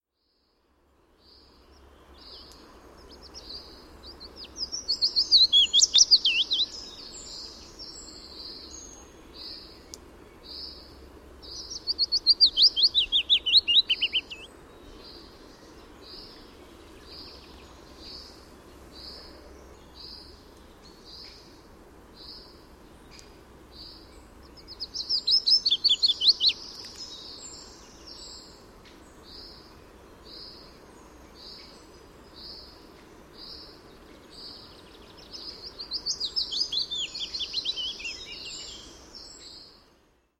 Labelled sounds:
Willow Warbler (Phylloscopus trochilus)
- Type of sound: song
- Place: Moirans, France
- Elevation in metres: 185
- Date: 2001-09-05 08:30